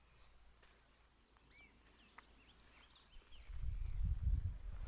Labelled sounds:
Plumbeous Seedeater (Sporophila plumbea)
- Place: Palmeiras, Bahia, Brazil
- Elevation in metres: 1200
- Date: 2021-01-15 07:30